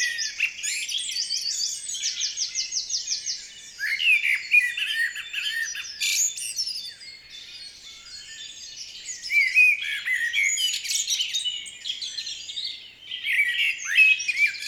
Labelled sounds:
Common Blackbird (Turdus merula)
- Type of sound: song